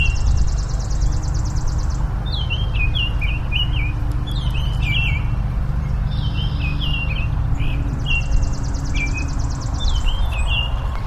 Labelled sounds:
Baltimore Oriole (Icterus galbula)
- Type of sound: song
- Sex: male
- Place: York, Haldimand County, Ontario, Canada
- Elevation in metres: 180
- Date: 2014-05-09 10:30
- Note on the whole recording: Multiple male BAOR singing over a lane that divides a section of Carolinian forest from a large patch of grass